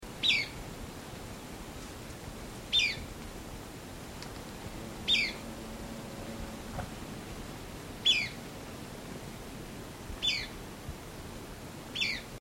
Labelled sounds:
Belted Flycatcher (Xenotriccus callizonus)
- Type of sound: call
- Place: Cañon del Sumidero, Chiapas, Mexico
- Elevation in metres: 1290
- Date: 2005-12-19 7:45
- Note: In response to playback. At about Km 16